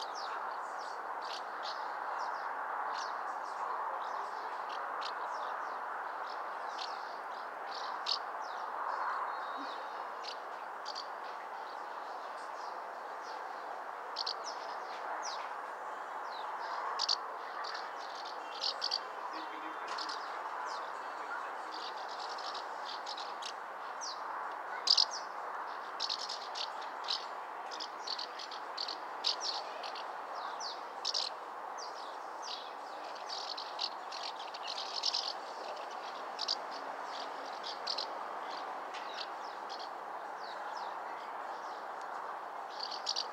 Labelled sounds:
Common House Martin (Delichon urbicum)
- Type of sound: flight call